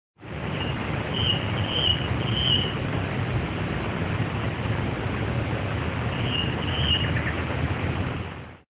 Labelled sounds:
Javan Bush Warbler (Locustella montis)
- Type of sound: call
- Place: Hiking Trail Mountain Arjuno_East Java, Indonesia
- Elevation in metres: 1400
- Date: 2009-09-15 09:30
- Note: Sound was recorded in an open forest (Hiking Trail Mountain Arjuno). This bird is common in this spot, and the weather was sunny